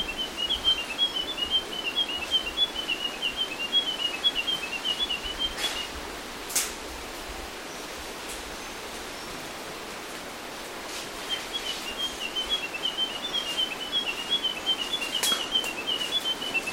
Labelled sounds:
Matinan Blue Flycatcher (Cyornis sanfordi)
- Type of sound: song